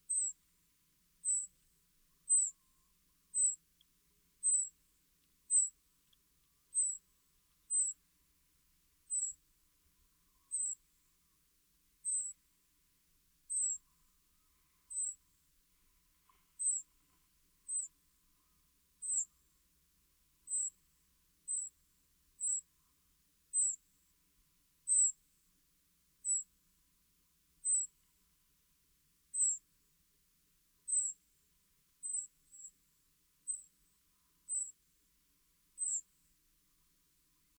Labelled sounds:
Yellowhammer (Emberiza citrinella)